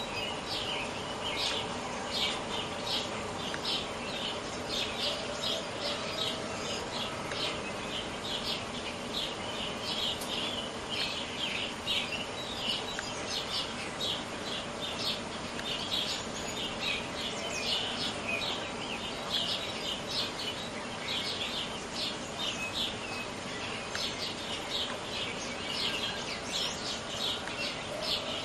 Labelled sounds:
Song Thrush (Turdus philomelos)
- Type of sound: song